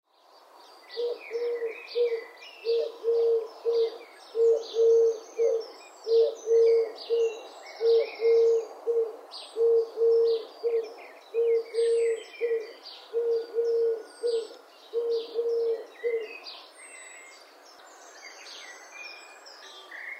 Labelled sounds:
Eurasian Collared Dove (Streptopelia decaocto)
- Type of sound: song
- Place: Potteveen, Wilsveen, Leidschendam, ZH, Netherlands
- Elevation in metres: 0
- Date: 2012-05-28 05:10